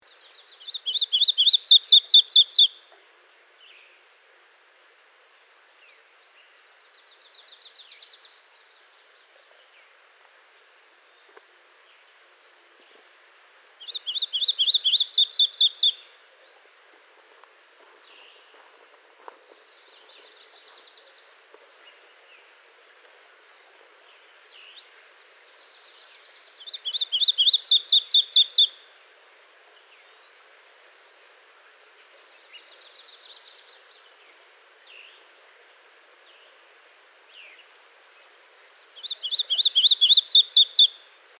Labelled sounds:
Painted Whitestart (Myioborus pictus)
- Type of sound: song
- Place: Turkey Creek, Cochise Co., Arizona, United States
- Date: 2009-05-20 11:00